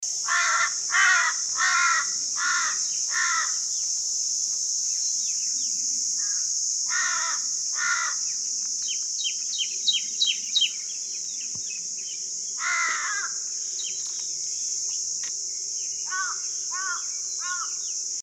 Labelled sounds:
Large-billed Crow (Corvus macrorhynchos)
- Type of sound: call
- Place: Maipo, Hong Kong, China
- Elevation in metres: 0
- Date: 2017-06-24 06:11